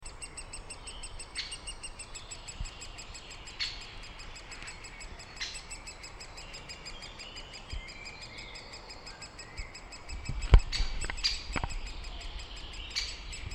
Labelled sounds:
Great Spotted Woodpecker (Dendrocopos major)
- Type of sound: alarm call, begging call
- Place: Sankt Pölten, Sankt Pölten-Land, Niederösterreich, Austria
- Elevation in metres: 340
- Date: 2017-06-05 17:30
- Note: Begging calls from the young + alarm calls from the adult